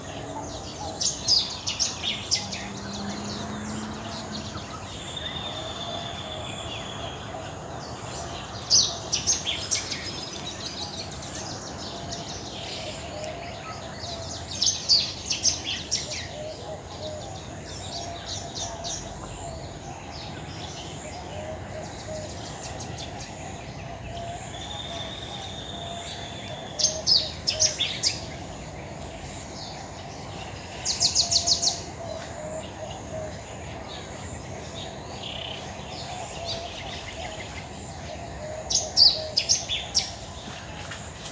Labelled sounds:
Lemon-bellied Flyrobin (Microeca flavigaster)
- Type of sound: song
- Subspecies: flavigaster
- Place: Charles Darwin University, Darwin Municipality, Northern Territory, Australia
- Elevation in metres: 10
- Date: 2021-05-09 07:07